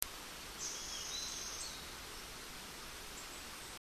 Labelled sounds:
Cinnamon Flycatcher (Pyrrhomyias cinnamomeus)
- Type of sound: song
- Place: La Aurora, Galan, Yariguies, Santander, Colombia
- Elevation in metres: 2700